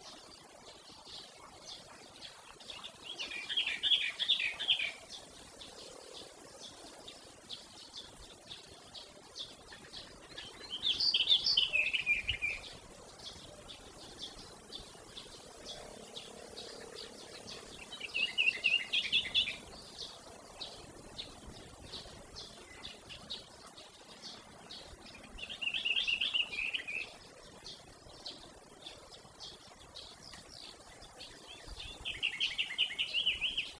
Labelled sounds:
Desert Whitethroat (Curruca minula)
- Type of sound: song